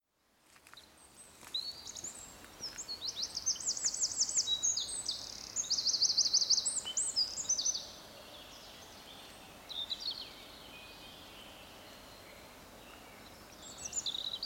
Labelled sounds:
Eurasian Wren (Troglodytes troglodytes)
- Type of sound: song
- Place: Naturpark Stromberg-Heuchelberg, Baden-Württemberg, Germany
- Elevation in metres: 280
- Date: 2016-04-10